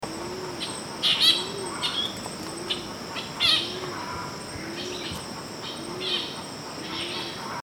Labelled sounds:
White-browed Triller (Lalage moesta)
- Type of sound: call
- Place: Tanimbar Islands: Site 1 Yamdena, Maluku, Indonesia
- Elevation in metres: 40
- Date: 2012-08-18 17:00
- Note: In remnant good forest along a stream. Several birds in a small dispersed flock, in the treetops